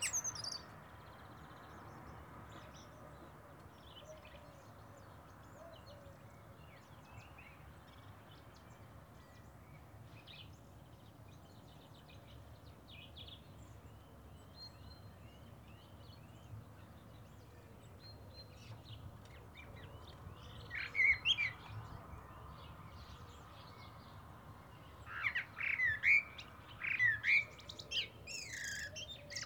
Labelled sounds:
Common Blackbird (Turdus merula)
- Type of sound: song